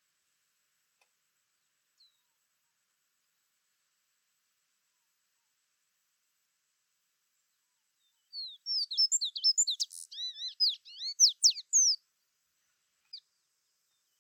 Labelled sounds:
Ruddy-breasted Seedeater (Sporophila minuta)
- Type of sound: song